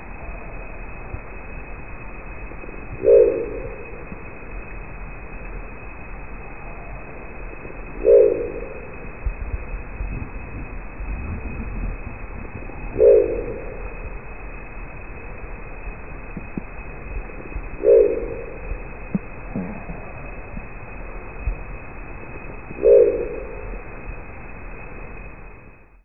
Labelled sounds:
Crested Owl (Lophostrix cristata)
- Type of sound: call